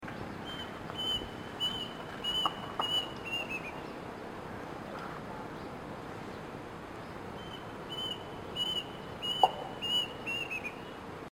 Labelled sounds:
Plaintive Cuckoo (Cacomantis merulinus)
- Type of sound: call
- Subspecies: querulus
- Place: Hoi An, Quang Nam Province, Vietnam
- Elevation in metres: 0
- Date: 2016-01-18 09:00